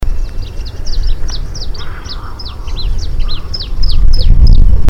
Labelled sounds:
Long-tailed Reed Finch (Donacospiza albifrons)
- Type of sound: song
- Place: estrada velha da Daniela, Florianopolis, Santa Catarina, Brazil
- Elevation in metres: 0
- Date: 2005-09-24
- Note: The sound was boosted (6 dB). Some wind noise in the end